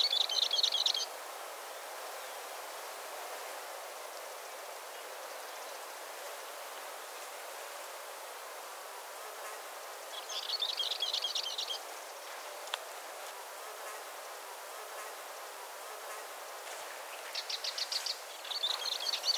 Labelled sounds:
Balearic Warbler (Curruca balearica)
- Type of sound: song